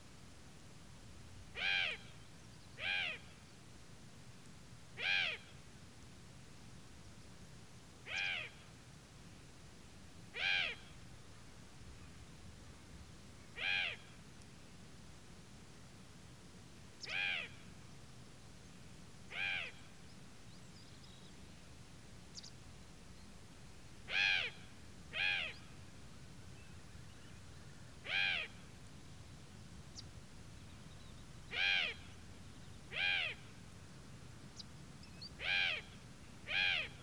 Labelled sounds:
Northern Raven (Corvus corax)
- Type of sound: call